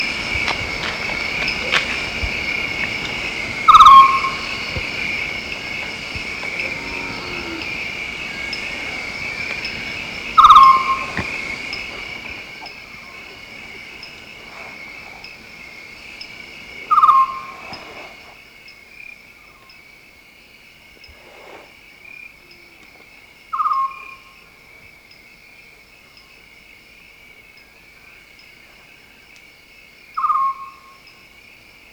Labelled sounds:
African Scops Owl (Otus senegalensis)
- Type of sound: song
- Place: Ngaoundaba Ranch, Cameroon
- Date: 1999-02-11